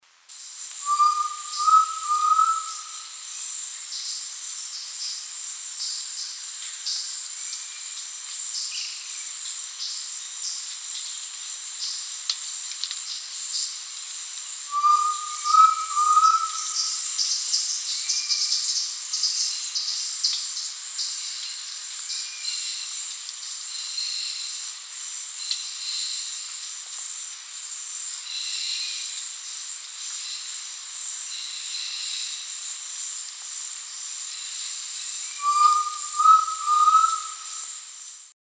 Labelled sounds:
Undulated Tinamou (Crypturellus undulatus)
- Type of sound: song
- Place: Reserva Extrativista Alto Juruá. Foz do Breu, Brazil
- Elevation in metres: 230
- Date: 1999-09-14 17:45